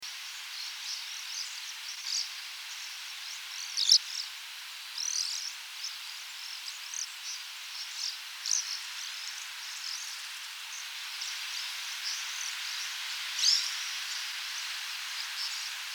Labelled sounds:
Pale-footed Swallow (Orochelidon flavipes)
- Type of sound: call, flight call
- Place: Cock-of-the-Rock Lodge, San Pedro, Pilcopata Road, Dpto. Cusco, Peru
- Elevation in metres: 1400
- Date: 2018-05-22 13:21